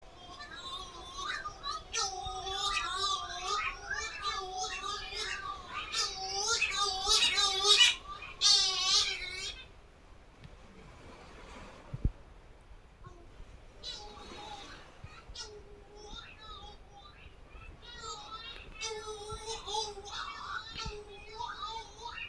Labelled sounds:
Scopoli's Shearwater (Calonectris diomedea)
- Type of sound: song
- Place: Campo nell'Elba, Province of Livorno, Tuscany, Italy
- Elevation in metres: 10
- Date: 2023-08-08 23:00